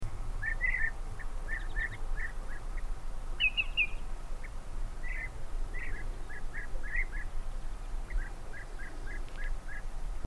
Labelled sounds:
European Bee-eater (Merops apiaster)
- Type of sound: call
- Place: Siemianówka Reservoir, Podlaskie Voivodeship, Poland
- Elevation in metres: 140
- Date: 2012-07-31 12:00
- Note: Family of 6 birds